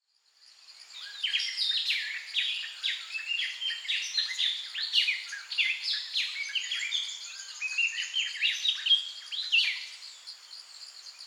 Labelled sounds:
Annam Limestone Babbler (Gypsophila annamensis)
- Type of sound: call, song
- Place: Phahom slope forest, Vientiane Province, Laos
- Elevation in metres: 900
- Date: 2022-04-17 09:30
- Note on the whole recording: Two song bursts. Probably same group as XC718429